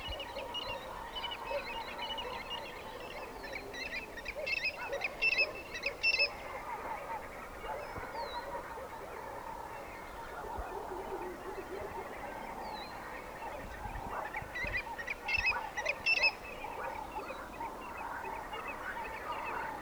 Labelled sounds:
Orange River Francolin (Scleroptila gutturalis)
- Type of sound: call